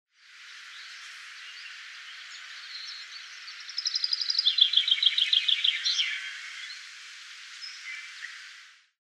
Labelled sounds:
Common Chaffinch (Fringilla coelebs)
- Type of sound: song
- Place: Cape Peninsula, Simonstown, Western Cape, South Africa
- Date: 2017-10-02 17:00